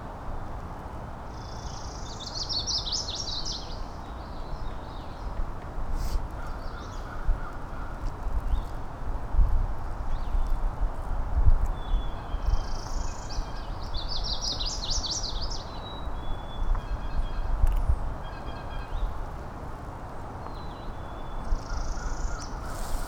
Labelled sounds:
Chestnut-sided Warbler (Setophaga pensylvanica)
- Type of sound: song